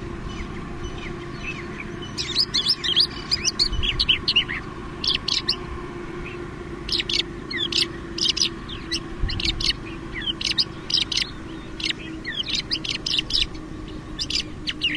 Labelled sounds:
Sykes's Lark (Galerida deva)
- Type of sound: song